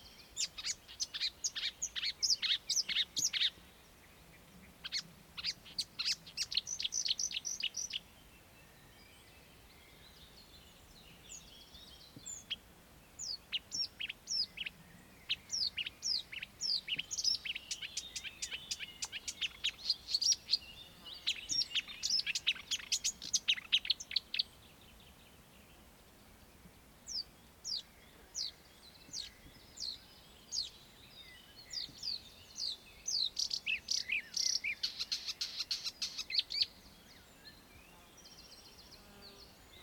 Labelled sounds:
Marsh Warbler (Acrocephalus palustris)
- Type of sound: song